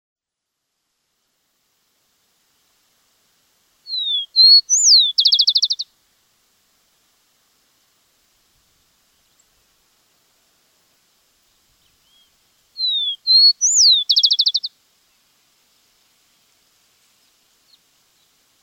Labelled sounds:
Rufous-collared Sparrow (Zonotrichia capensis)
- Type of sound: song
- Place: Estancia El Potrero, Gualeguaychu, Entre Rios, Argentina